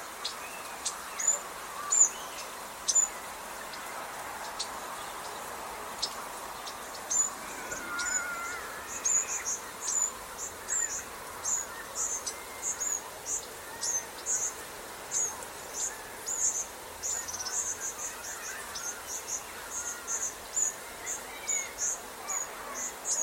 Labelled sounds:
Cetti's Warbler (Cettia cetti)